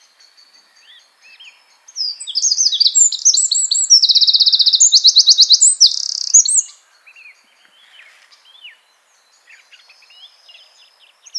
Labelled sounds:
Eurasian Wren (Troglodytes troglodytes)
- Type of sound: song
- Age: adult
- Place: beaver marsh behind Klingelbächel, near Thaining, Landsberg am Lech, Oberbayern, Bayern, Germany
- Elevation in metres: 650
- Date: 2024-02-25 08:02
- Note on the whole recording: sings incessantly from a short distance surrounding me